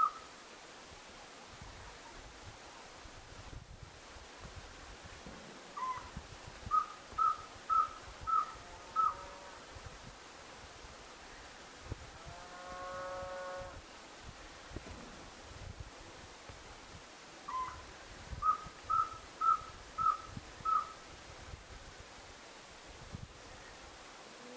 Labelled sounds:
Pale-billed Antpitta (Grallaria carrikeri)
- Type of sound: song